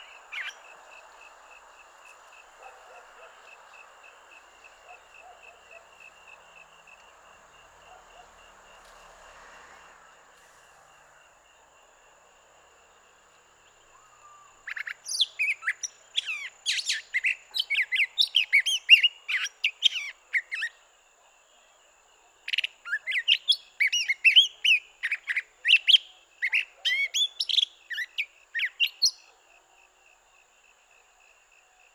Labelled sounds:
Curve-billed Thrasher (Toxostoma curvirostre)